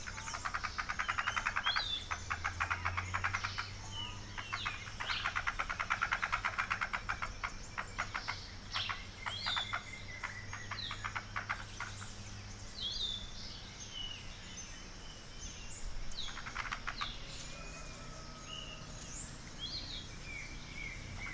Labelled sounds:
Chestnut-headed Oropendola (Psarocolius wagleri)
- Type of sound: call, song
- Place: El Valle de Antón, Coclé Province, Panama
- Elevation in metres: 600
- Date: 2017-05-19 06:07
- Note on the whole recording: Singing, calling, and wing-displaying at a nesting site